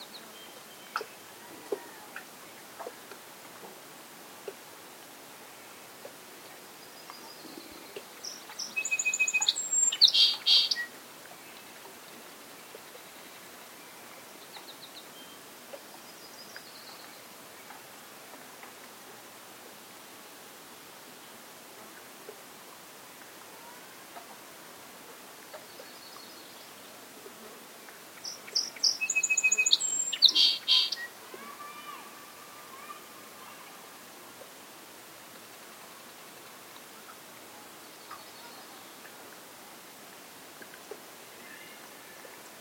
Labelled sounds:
Song Sparrow (Melospiza melodia)
- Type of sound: song